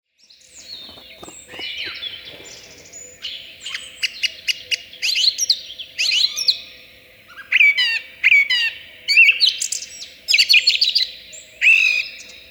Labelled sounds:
Song Thrush (Turdus philomelos)
- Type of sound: song
- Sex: male
- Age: adult
- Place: Gmina Giby (near Głęboki Bród), sejneński, Podlaskie, Poland
- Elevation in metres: 130
- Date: 2022-05-10 8:00